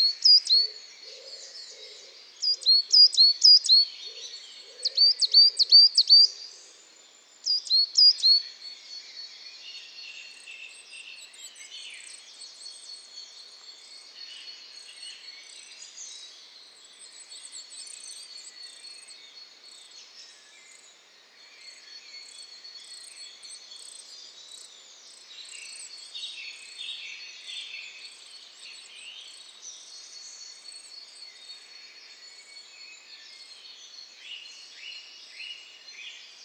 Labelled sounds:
Coal Tit (Periparus ater)